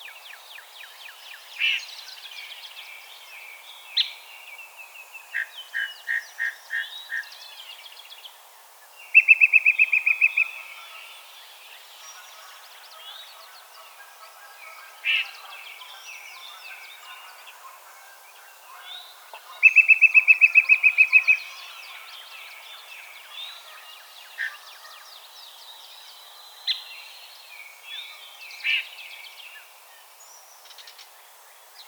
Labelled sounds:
Yellow-breasted Chat (Icteria virens)
- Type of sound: song